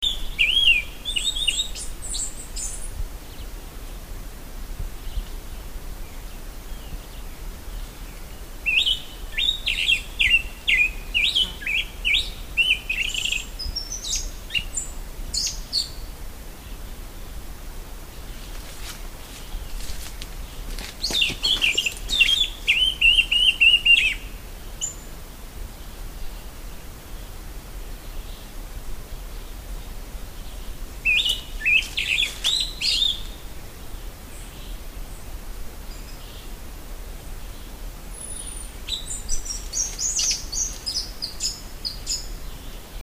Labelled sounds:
Yellow-legged Thrush (Turdus flavipes)
- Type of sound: song
- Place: RPPN Prima Luna, Nova Trento, Santa Catarina, Brazil
- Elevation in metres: 900
- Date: 2010-01-20